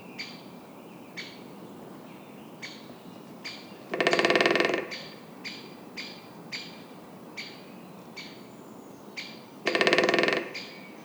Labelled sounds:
Great Spotted Woodpecker (Dendrocopos major)